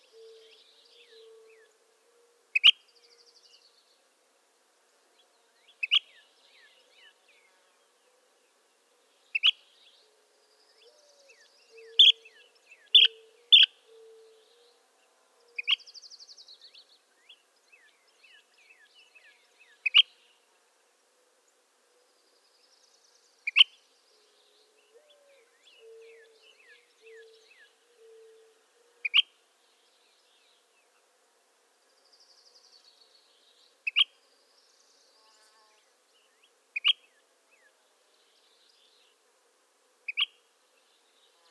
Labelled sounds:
Ash-throated Flycatcher (Myiarchus cinerascens)
- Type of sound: call